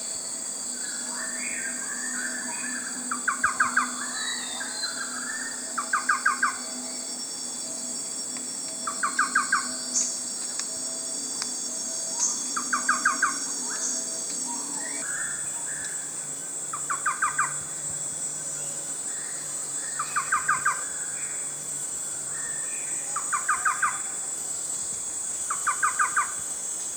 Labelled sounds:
Orange-breasted Trogon (Harpactes oreskios)
- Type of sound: song